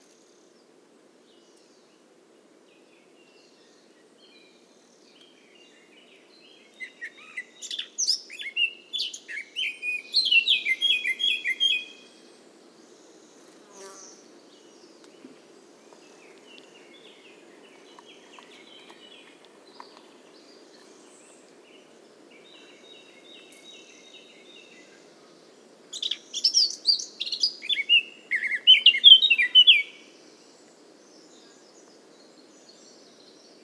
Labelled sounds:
Eurasian Blackcap (Sylvia atricapilla)
- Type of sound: song